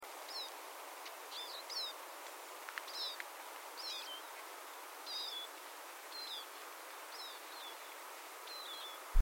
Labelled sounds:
Eurasian Siskin (Spinus spinus)
- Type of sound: flight call
- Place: Mundford, Norfolk, United Kingdom
- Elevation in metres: 20
- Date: 2010-12-07 08:00